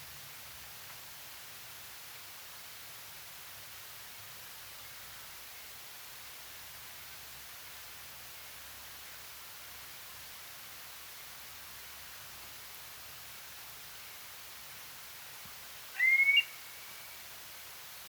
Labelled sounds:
Long-billed Curlew (Numenius americanus)